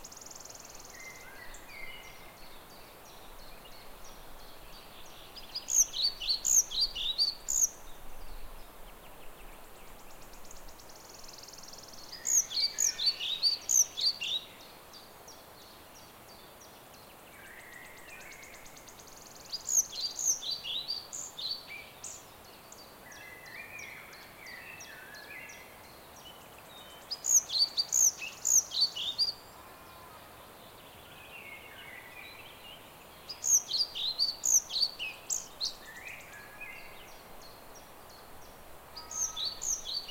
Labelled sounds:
European Pied Flycatcher (Ficedula hypoleuca)
- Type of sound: song